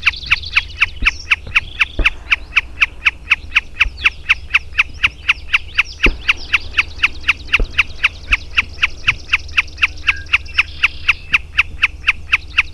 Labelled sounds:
Wilson's Snipe (Gallinago delicata)
- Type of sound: call